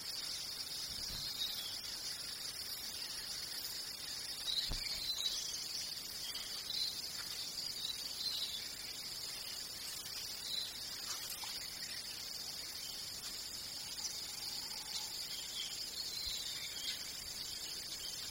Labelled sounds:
Yellow-bellied Warbler (Abroscopus superciliaris)
- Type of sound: call, song
- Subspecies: schwaneri
- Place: Paya Maga, Sarawak, Borneo, Malaysia
- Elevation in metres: 900
- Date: 2015-04-02 15:30